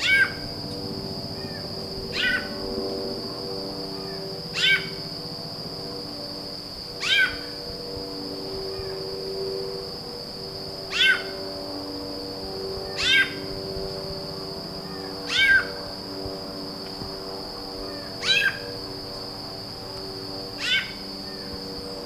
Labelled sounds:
White-necked Thrush (Turdus albicollis)
- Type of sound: call